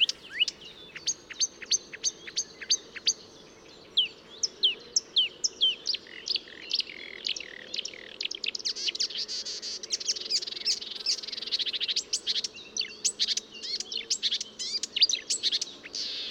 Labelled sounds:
Marsh Warbler (Acrocephalus palustris)
- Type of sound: song